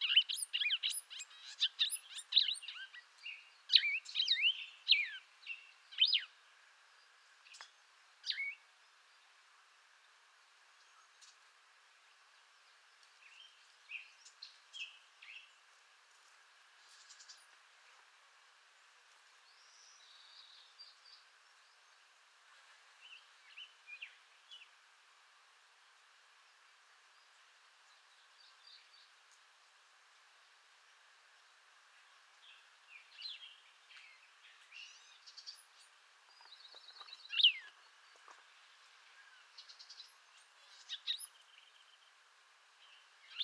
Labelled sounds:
Plumbeous Vireo (Vireo plumbeus)